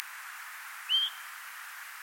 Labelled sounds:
Swainson's Thrush (Catharus ustulatus)
- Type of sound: call
- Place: Bricker Blvd near Cranbrook Elementary, Columbus, OH, United States
- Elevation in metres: 240
- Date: 2012-09-23 05:45